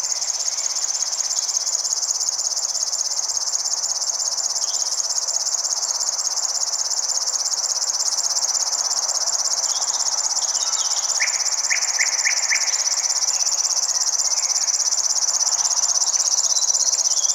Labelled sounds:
River Warbler (Locustella fluviatilis)
- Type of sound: song